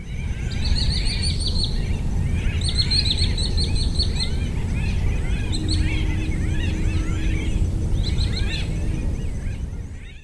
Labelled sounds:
Wood Sandpiper (Tringa glareola)
- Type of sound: flight call
- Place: Mosi-oa-Tunya NP, Livingstone, Southern, Zambia
- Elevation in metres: 900
- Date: 2013-03-07 08:00